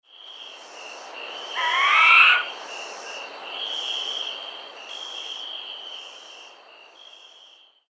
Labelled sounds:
Tropical Screech Owl (Megascops choliba)
- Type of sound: song
- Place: Rincon del Indio, Punta del Este, Maldonado, Uruguay
- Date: 2005-02-19